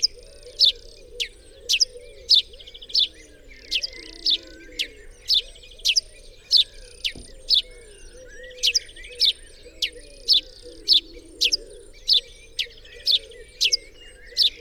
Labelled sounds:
Eurasian Tree Sparrow (Passer montanus)